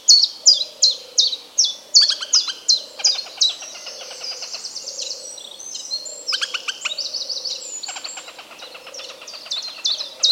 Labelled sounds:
Hen Harrier (Circus cyaneus)
- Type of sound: alarm call